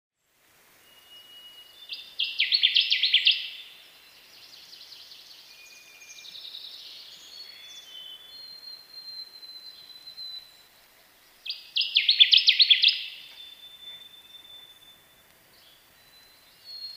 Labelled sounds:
Connecticut Warbler (Oporornis agilis)
- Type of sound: song
- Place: Sax-Zim Bog, St. Louis Co., Minnesota, United States
- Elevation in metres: 400
- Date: 2011-05-28 08:47